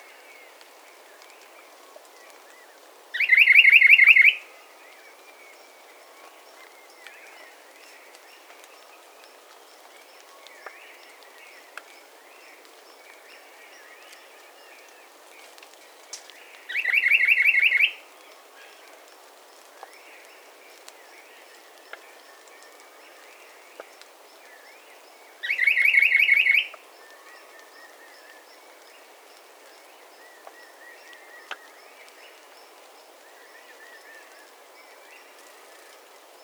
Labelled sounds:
Bar-winged Wren-Babbler (Spelaeornis troglodytoides)
- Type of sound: song